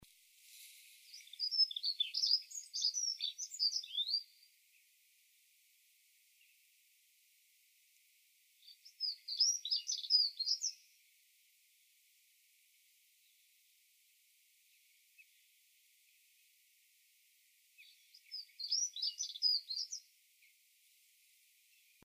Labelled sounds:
Dunnock (Prunella modularis)
- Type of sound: song
- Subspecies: occidentalis
- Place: Seaton Delaval, Northumberland, United Kingdom
- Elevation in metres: 36
- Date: 2012-02-14 07:30